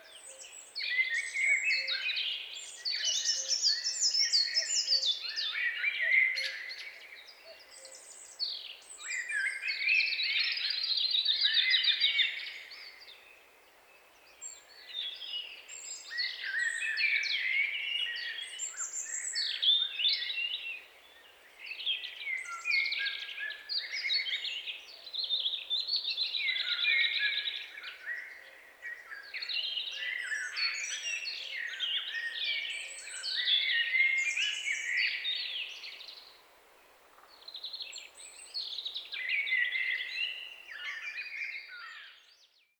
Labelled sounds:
European Robin (Erithacus rubecula)
- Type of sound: song